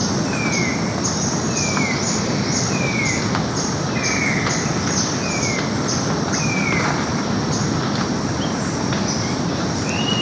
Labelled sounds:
Rufous-tailed Stipplethroat (Epinecrophylla erythrura)
- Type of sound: song